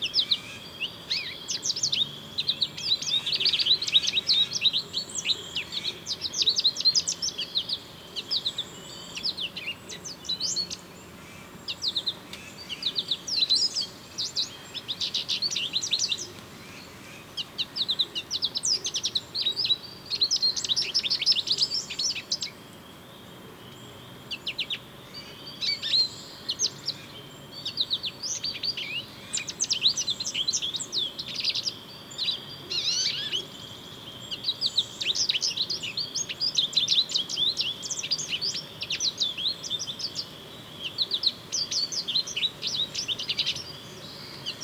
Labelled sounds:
American Goldfinch (Spinus tristis)
- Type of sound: song